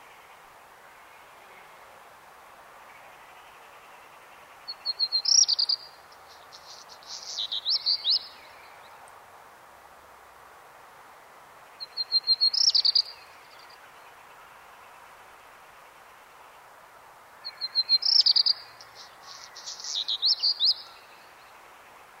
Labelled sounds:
Black Redstart (Phoenicurus ochruros)
- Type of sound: song